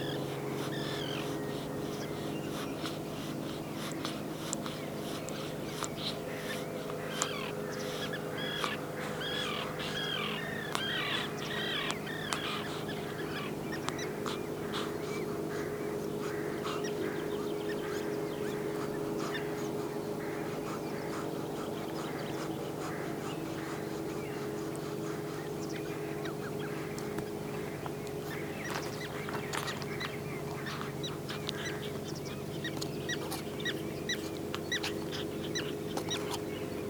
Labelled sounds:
Common Tern (Sterna hirundo)